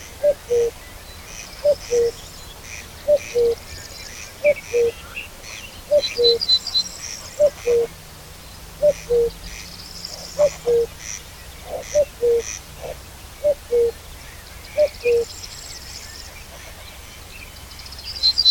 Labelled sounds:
Common Cuckoo (Cuculus canorus)
- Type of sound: song